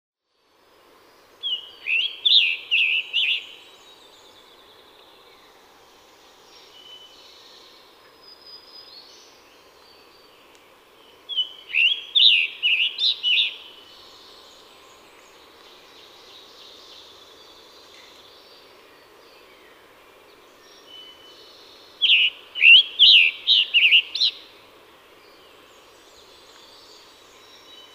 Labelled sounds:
Scarlet Tanager (Piranga olivacea)
- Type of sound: song
- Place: Beech Run Road, Preston Co., West Virginia, United States
- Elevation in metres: 600
- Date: 2010-05-02 8:30
- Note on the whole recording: ASY male